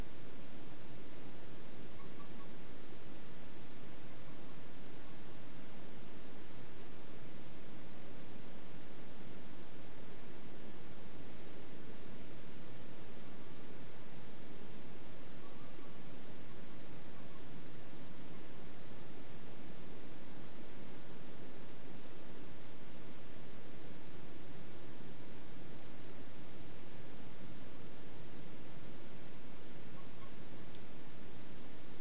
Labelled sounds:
Common Moorhen (Gallinula chloropus)
- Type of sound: call
- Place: Cults, Aberdeenshire, Scotland, United Kingdom
- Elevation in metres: 10
- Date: 2020-05-13 00:30
- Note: Call series recorded at night